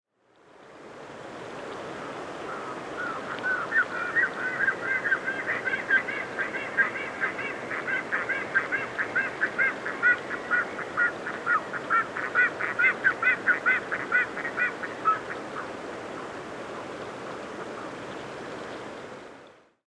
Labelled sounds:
Tasmanian Nativehen (Tribonyx mortierii)
- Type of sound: song
- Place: Cradle Mountain, Kentish Council, Tasmania, Australia
- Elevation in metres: 900
- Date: 2020-11-26 22:30